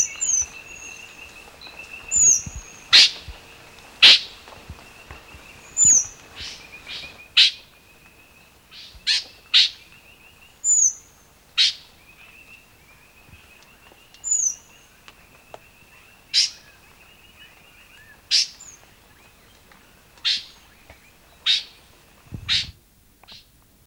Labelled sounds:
Rufous Wren (Cinnycerthia unirufa)
- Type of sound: Call